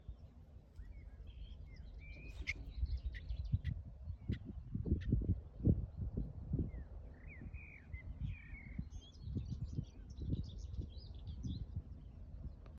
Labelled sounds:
Paddyfield Warbler (Acrocephalus agricola)
- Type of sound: aberrant, call
- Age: adult
- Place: Kabeltromlebakken, Grenen, Skagen, Fredrikshavn Kommune, Denmark
- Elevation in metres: 3
- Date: 2023-06-15 09:00
- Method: in the hand
- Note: Recording of bird calling in hand